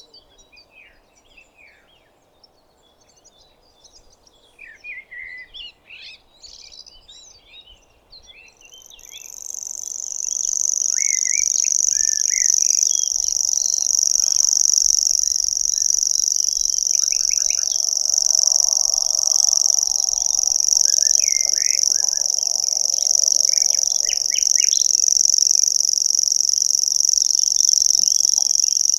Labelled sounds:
Common Grasshopper Warbler (Locustella naevia)
- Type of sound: song